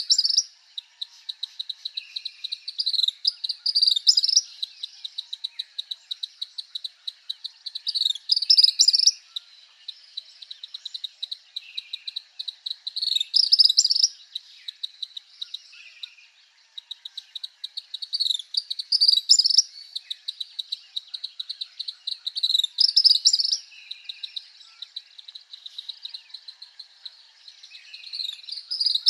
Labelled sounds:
Tropical Kingbird (Tyrannus melancholicus)
- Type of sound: dawn song